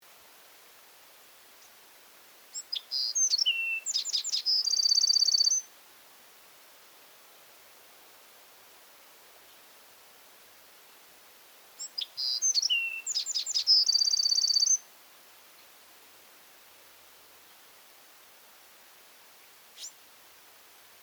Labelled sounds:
Bewick's Wren (Thryomanes bewickii)
- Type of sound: call, song
- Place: Mormon Pass, Sheep Range, Clark County, Nevada, United States
- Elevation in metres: 2100
- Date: 2018-04-25 10:00
- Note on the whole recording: In mixed Ponderosa/Pinyon-juniper forest about 20ft away. Imitates a Scrub-Jay in its song